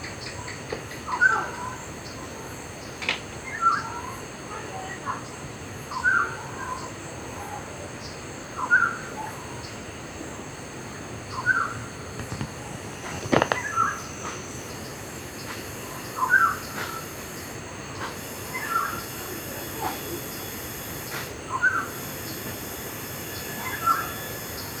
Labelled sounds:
Brown Oriole (Oriolus szalayi)
- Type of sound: song
- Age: adult
- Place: Lumi, Aitape-Lumi District, Sandaun Province, Papua New Guinea
- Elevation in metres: 500
- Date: 2023-06-22 18:15